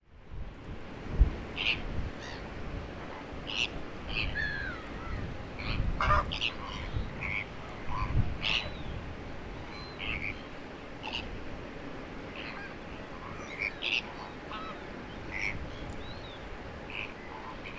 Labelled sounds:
Greater Flamingo (Phoenicopterus roseus)
- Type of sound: call
- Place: Arrondissement d'Arles (near Arles), Bouches-du-Rhône, Provence-Alpes-Côte d'Azur, France
- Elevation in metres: 0
- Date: 2021-08-05 21:00